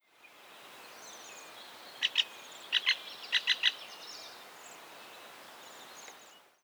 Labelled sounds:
Great Spotted Woodpecker (Dendrocopos major)
- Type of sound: call
- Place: Vihtra, Põhja-Pärnumaa Rural Municipality, Pärnu County, Estonia
- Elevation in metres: 30
- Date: 2022-04-17 11:00